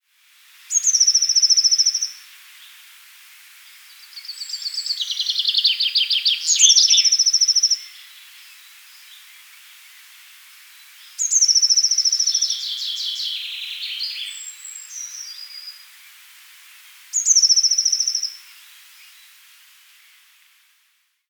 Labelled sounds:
Eurasian Blue Tit (Cyanistes caeruleus)
- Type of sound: song
- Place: Levanger, Nord-Trøndelag, Norway
- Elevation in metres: 60
- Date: 2015-04-19 11:30